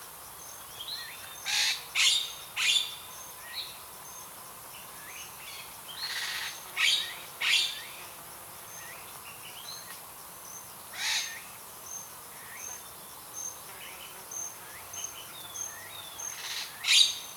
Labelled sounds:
Blue-headed Parrot (Pionus menstruus)
- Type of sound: call